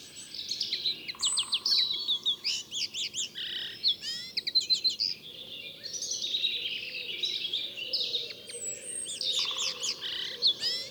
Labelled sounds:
Common Linnet (Linaria cannabina)
- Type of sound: song